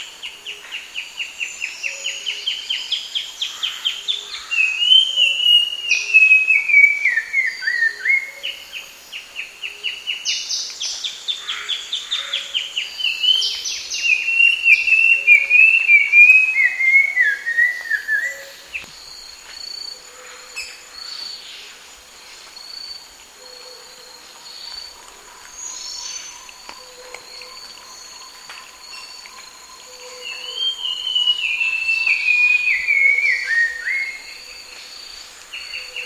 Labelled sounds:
Moustached Babbler (Malacopteron magnirostre)
- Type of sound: song